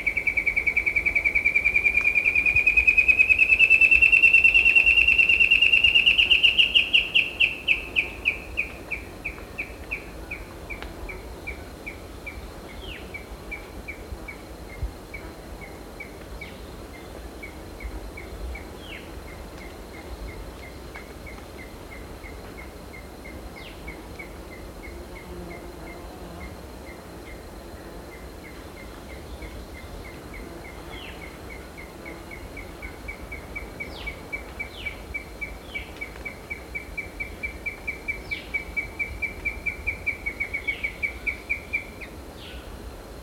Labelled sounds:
Tyrannine Woodcreeper (Dendrocincla tyrannina)
- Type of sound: song